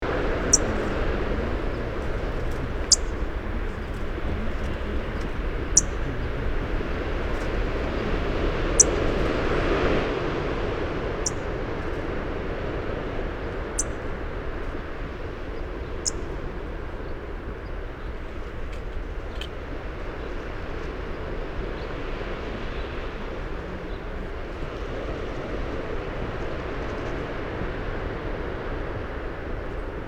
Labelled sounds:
Orange-crowned Warbler (Leiothlypis celata)
- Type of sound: call
- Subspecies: sordida
- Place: Prisoner's Harbor, Santa Cruz Island, Santa Barbara Co., California, United States
- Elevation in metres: 10
- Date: 2009-01-06 12:30
- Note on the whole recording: the Channel Island subspecies